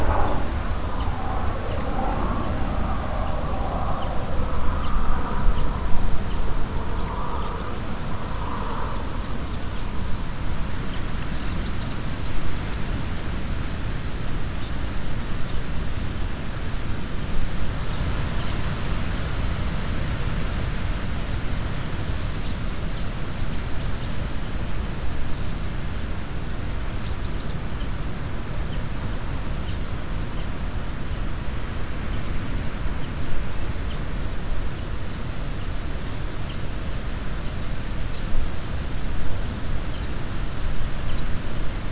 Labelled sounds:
Dusky Grasswren (Amytornis purnelli)
- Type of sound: song
- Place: Honeymoon Range, Barkly Shire, Northern Territory, Australia
- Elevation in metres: 380
- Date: 2017-05-25 08:04
- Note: Considerable wind interference and background vehicle noise. ARU recording